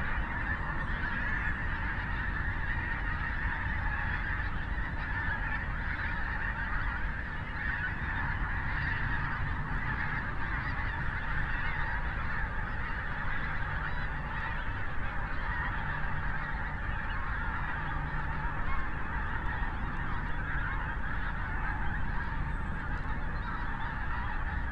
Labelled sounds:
Pink-footed Goose (Anser brachyrhynchus)